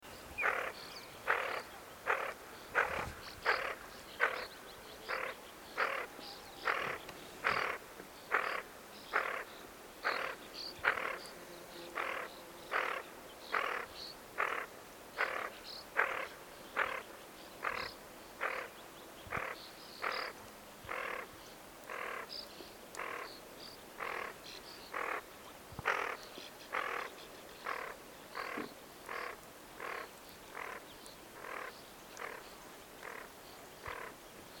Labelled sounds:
Ring-necked Duck (Aythya collaris)
- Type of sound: call
- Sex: female
- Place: Mugaha Marsh, Mackenzie, British Columbia, Canada
- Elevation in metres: 650
- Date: 2016-07-27 19:30
- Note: Agitated adult with young